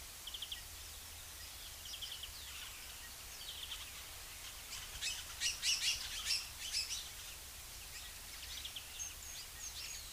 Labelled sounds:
European Greenfinch (Chloris chloris)
- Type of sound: subsong